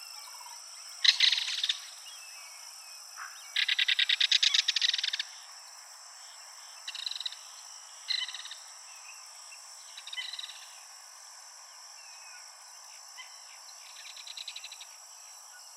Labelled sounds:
Belted Kingfisher (Megaceryle alcyon)
- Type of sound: flight call